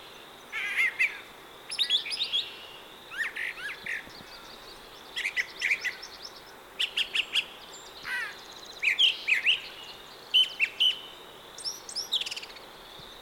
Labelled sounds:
Brown Thrasher (Toxostoma rufum)
- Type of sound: song